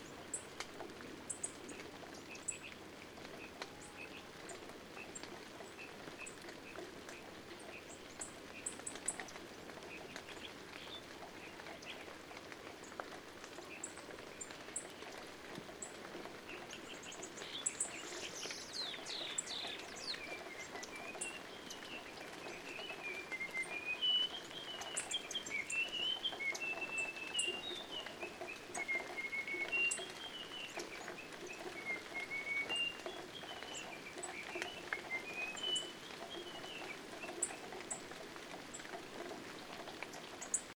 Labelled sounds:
Russet-crowned Warbler (Myiothlypis coronata)
- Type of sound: call, song, calls then song
- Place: Bosque Paja Blanca, Chotas, Cajamarca, Peru
- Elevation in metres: 3000
- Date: 2008-08-07 7:18